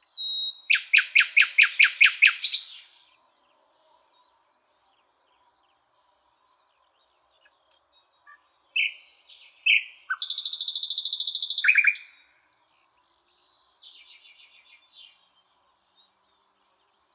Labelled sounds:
Common Nightingale (Luscinia megarhynchos)
- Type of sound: song